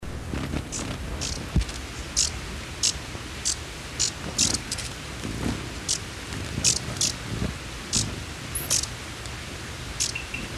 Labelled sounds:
Amethyst-throated Sunangel (Heliangelus amethysticollis)
- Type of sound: call at feeder
- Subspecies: laticlavius
- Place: Zamora-Chinchipe: Reserva Tapichalaca, Ecuador
- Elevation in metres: 2450
- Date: 2003-02-06 13:00